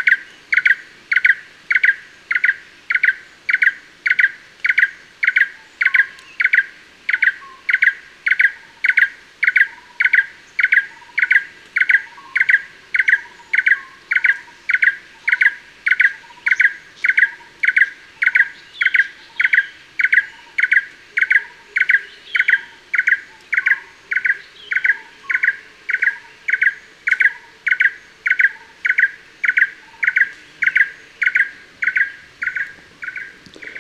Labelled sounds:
Blue-eared Barbet (Psilopogon duvaucelii)
- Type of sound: song